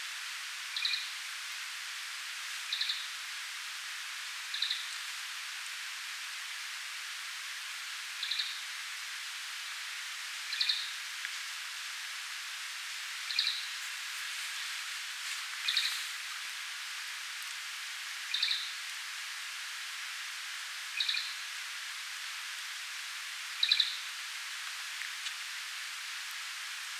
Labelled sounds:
Loggerhead Shrike (Lanius ludovicianus)
- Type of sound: call
- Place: Vernon, Pershing County, Nevada, United States
- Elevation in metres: 1400
- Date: 2023-08-20 15:30